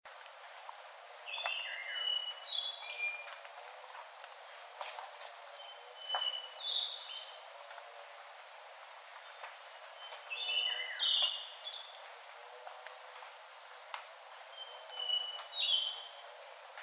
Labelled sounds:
Rufous-brown Solitaire (Cichlopsis leucogenys)
- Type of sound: song
- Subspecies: chubbi
- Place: 2.7km E Alto Tambo, Esmeraldas, Ecuador
- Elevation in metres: 890
- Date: 1997-07-30 09:00